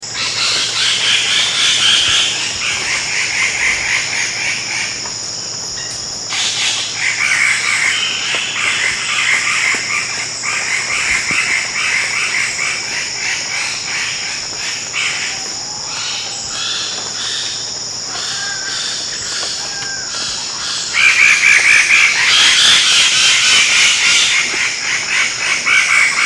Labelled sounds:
Standardwing (Semioptera wallacii)
- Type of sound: call, song
- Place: Kali Batu Putih, Halmahera, Indonesia
- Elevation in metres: 90
- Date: 1989-07-15 06:30
- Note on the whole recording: Calling from Displayground